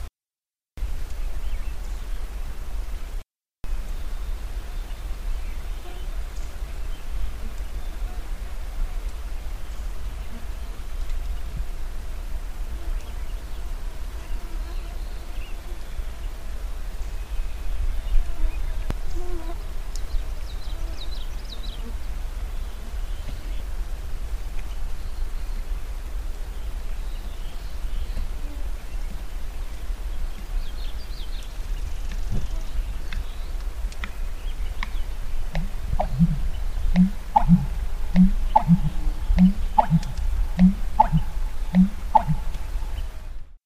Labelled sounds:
American Bittern (Botaurus lentiginosus)
- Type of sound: song